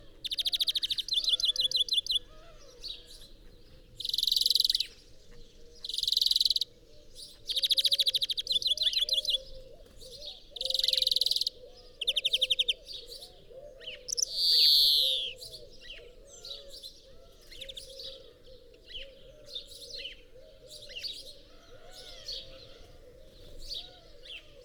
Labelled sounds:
European Greenfinch (Chloris chloris)
- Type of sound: song
- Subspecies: harrisoni
- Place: Ryedale District (near Helperthorpe), North Yorkshire, England, United Kingdom
- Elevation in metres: 80
- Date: 2018-07-30 05:24